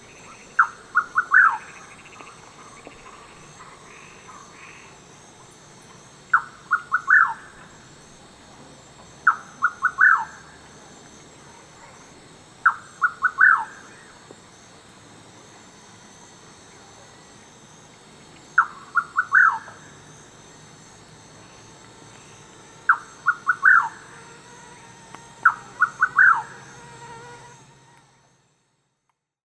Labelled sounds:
Rufous Nightjar (Antrostomus rufus)
- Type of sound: canto